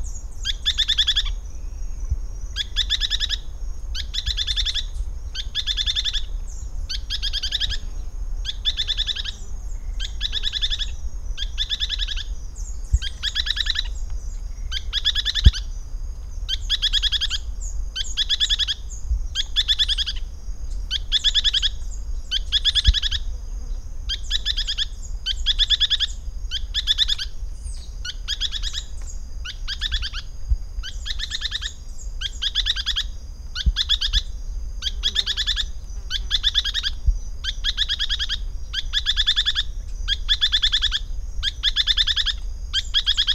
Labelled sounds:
Spix's Spinetail (Synallaxis spixi)
- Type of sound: song